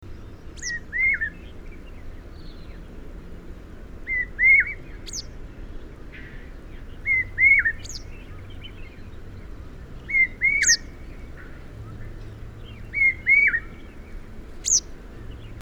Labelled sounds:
Eastern Yellow Wagtail (Motacilla tschutschensis)
- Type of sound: call
- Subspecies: taivana
- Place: Long Valley, China
- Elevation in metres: 0
- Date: 2012-04-16 08:00
- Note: First from ground, then in flight